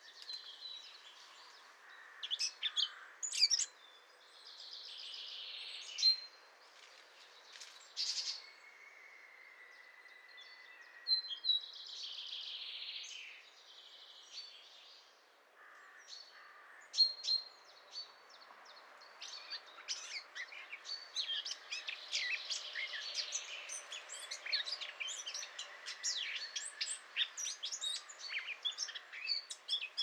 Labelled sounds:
Eurasian Blackcap (Sylvia atricapilla)